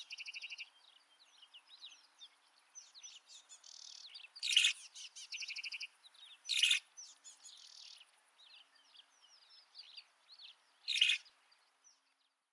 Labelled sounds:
Long-tailed Fiscal (Lanius cabanisi)
- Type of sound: call